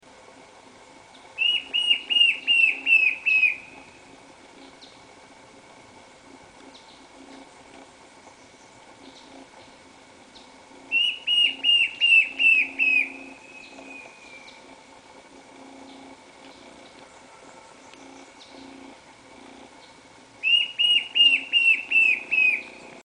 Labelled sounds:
White-shouldered Fire-eye (Pyriglena leucoptera)
- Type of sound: call
- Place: Road SC 486, Brusque, Santa Catarina, Brazil
- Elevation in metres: 70
- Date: 2011-08-07 11:30